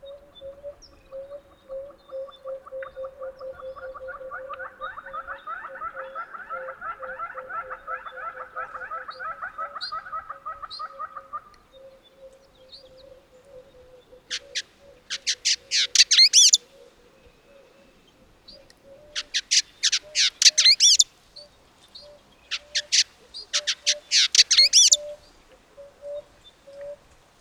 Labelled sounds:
Village Indigobird (Vidua chalybeata)
- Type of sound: song